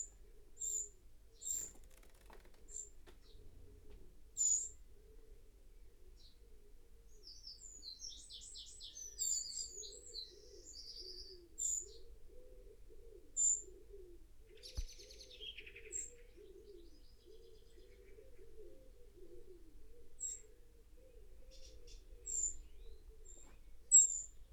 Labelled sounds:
Eurasian Wren (Troglodytes troglodytes)
- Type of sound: call